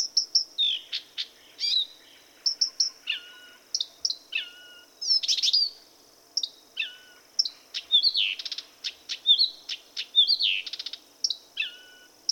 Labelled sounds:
Blyth's Reed Warbler (Acrocephalus dumetorum)